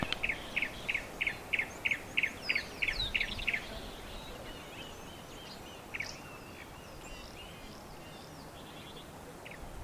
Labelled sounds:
Yellow-breasted Apalis (Apalis flavida)
- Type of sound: song
- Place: Ol Pajeta Conservancy, Laikipia, Kenya
- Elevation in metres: 1800
- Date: 2015-05-03 07:30